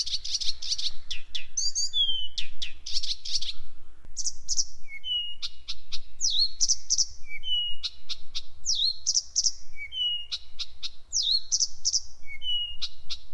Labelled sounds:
Blyth's Reed Warbler (Acrocephalus dumetorum)